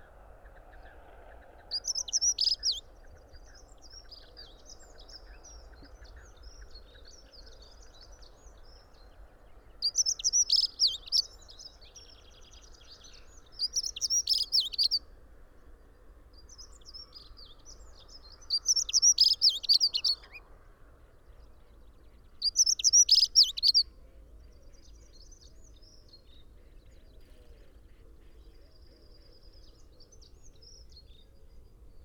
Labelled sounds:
Dunnock (Prunella modularis)
- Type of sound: song